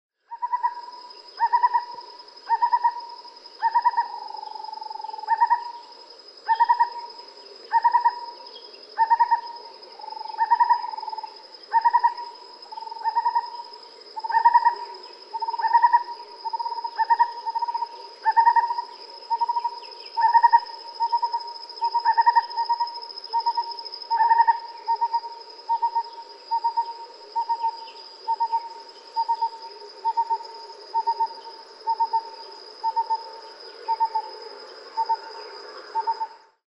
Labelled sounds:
Golden-whiskered Barbet (Psilopogon chrysopogon)
- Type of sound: song
- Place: Area around Rafflesia Centre, Crocker Range, Sabah, Borneo, Malaysia
- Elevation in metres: 1400
- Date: 2017-02-02 10:00
- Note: ID certainty 80%. Sounds quite high-pitched for this species